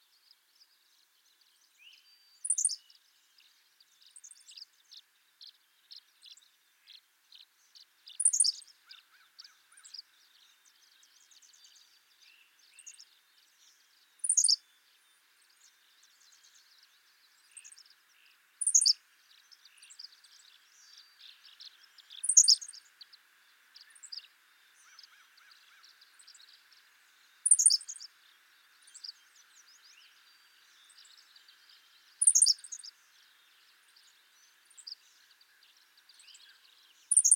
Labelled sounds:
Henslow's Sparrow (Centronyx henslowii)
- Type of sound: song